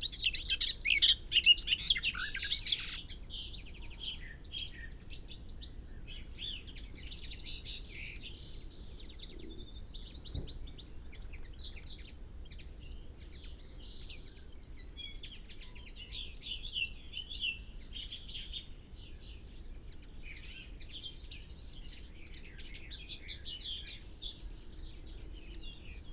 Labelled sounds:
Garden Warbler (Sylvia borin)
- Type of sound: song